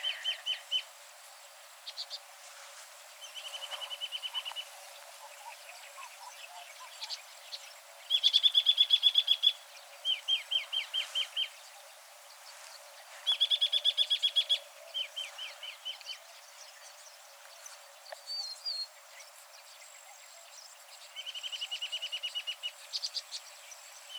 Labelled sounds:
Reed Parrotbill (Calamornis heudei)